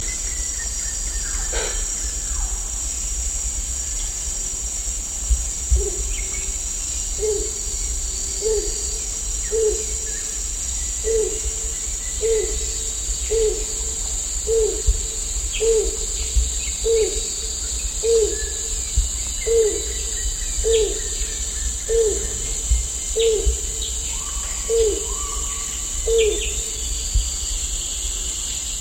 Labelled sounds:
Bornean Ground Cuckoo (Carpococcyx radiceus)
- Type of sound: song
- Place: Indonesia Sungai Wain Protection Forest, East Kalimantan, Borneo, Indonesia
- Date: 2001-12-18